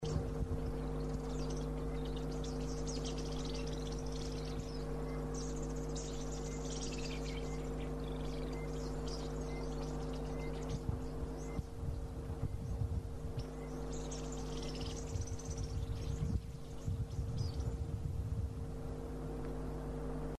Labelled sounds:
Orange-browed Hemispingus (Kleinothraupis calophrys)
- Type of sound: call
- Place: below Cotapata (rd to Coroico from La Paz), Bolivia
- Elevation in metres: 3000
- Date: 2006-04-12 07:00